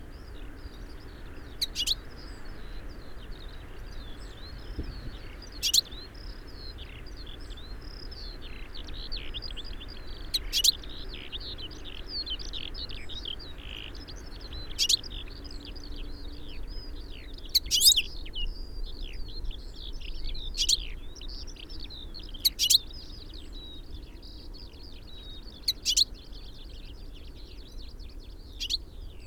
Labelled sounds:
European Goldfinch (Carduelis carduelis)
- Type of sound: call
- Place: Ryedale District (near Helperthorpe), North Yorkshire, England, United Kingdom
- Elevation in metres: 80
- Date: 2018-05-01 06:50